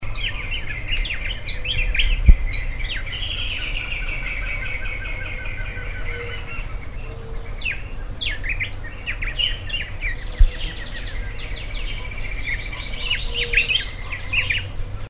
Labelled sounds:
Buff-breasted Wren (Cantorchilus leucotis)
- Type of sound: song
- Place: Colombia Parque Nacional Natural Macuira, Colombia
- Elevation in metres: 500
- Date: 2005-07-05 08:00